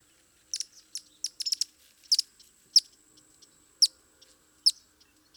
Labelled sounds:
Rivoli's Hummingbird (Eugenes fulgens)
- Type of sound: call
- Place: Laguna de Texcoco, Texcoco Municipality, Estado de México, Mexico
- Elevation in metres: 2200
- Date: 2022-08-17 10:49